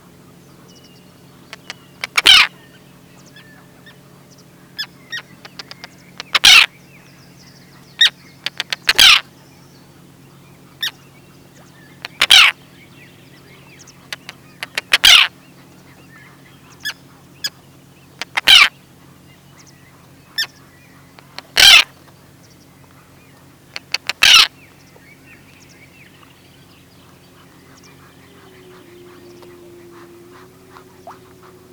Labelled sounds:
Common Tern (Sterna hirundo)